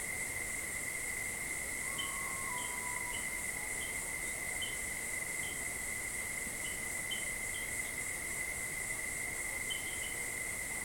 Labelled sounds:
Common Potoo (Nyctibius griseus)